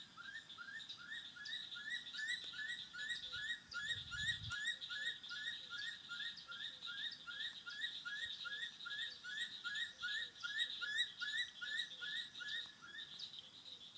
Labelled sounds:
Crowned Eagle (Stephanoaetus coronatus)
- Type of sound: call